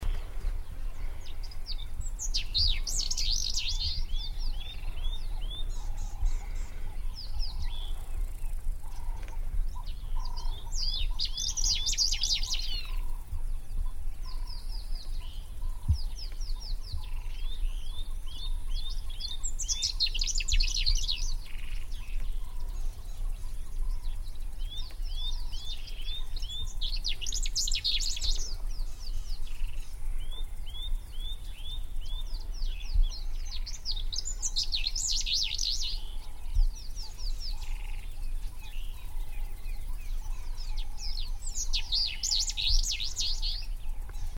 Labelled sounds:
Fawn-colored Lark (Calendulauda africanoides)
- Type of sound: song
- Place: Hwange, Matabeleland North Province, Zimbabwe
- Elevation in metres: 1000
- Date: 2016-12-18 08:00
- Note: Singing from the top of a short Terminalia serecia tree in fairly degraded woodland